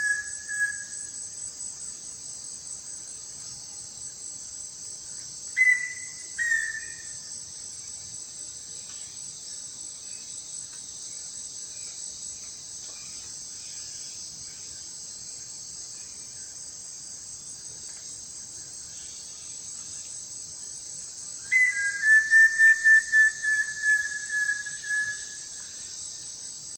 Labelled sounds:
Streak-chested Antpitta (Hylopezus perspicillatus)
- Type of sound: song